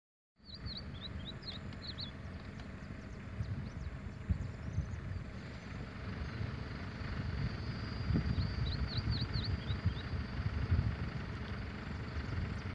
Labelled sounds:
Southern Yellowthroat (Geothlypis velata)
- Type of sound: song
- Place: Capital, Misiónes, Argentina
- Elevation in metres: 100
- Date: 2016-02-26 08:00
- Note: Se escucha dos vocalizaciones claras. Gracias